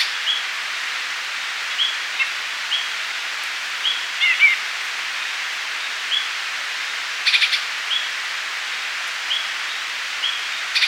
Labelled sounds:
Yellow-streaked Greenbul (Phyllastrephus flavostriatus)
- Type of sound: call